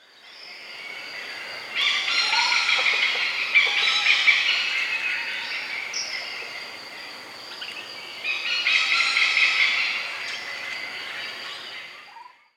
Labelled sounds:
Oriental Pied Hornbill (Anthracoceros albirostris)
- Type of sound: call
- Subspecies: albirostris
- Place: Huai Kha Khaeng Wildlife Sanctuary, Mae Poen District, Nakhon Sawan, Thailand
- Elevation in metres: 220
- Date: 2014-07-23 09:00